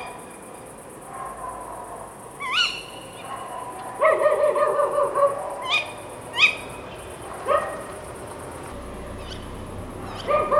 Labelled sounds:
Tawny Owl (Strix aluco)
- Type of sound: call